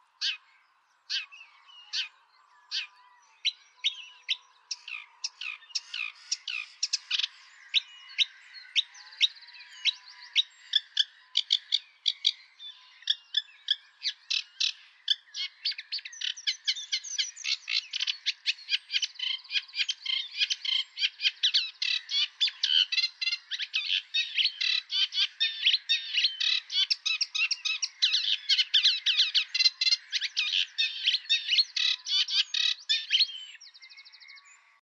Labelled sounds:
Eurasian Reed Warbler (Acrocephalus scirpaceus)
- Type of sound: song